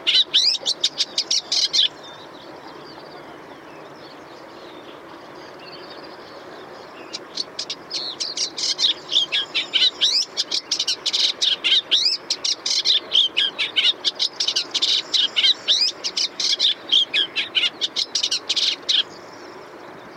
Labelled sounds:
Eastern Olivaceous Warbler (Iduna pallida)
- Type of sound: song